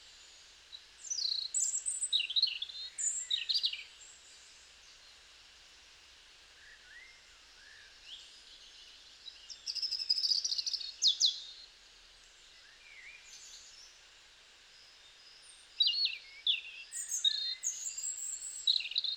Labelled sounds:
European Robin (Erithacus rubecula)
- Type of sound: song
- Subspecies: rubecula
- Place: Bonrepos, Hautes-Pyrénées, Occitanie, France
- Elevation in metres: 500
- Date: 2019-05-20 08:00
- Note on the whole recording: wildtronics mono amplified tascam dr05 oak forest between crops